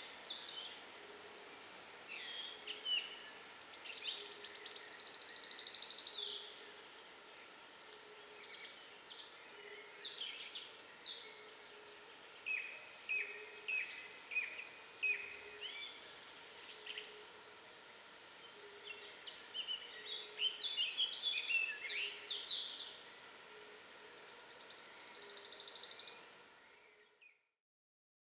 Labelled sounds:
Wood Warbler (Phylloscopus sibilatrix)
- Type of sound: song